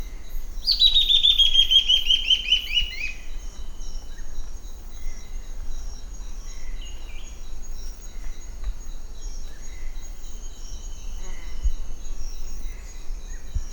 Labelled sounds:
Lesser Woodcreeper (Xiphorhynchus fuscus)
- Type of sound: song
- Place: Macarani, Bahia, Brazil
- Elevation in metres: 320
- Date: 2016-09-25 17:30